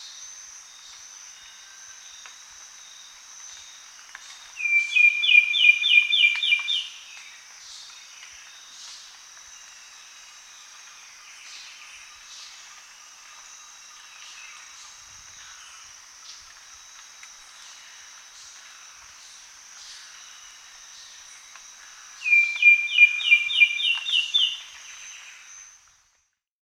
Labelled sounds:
Sooty Antbird (Percnostola fortis)
- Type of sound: song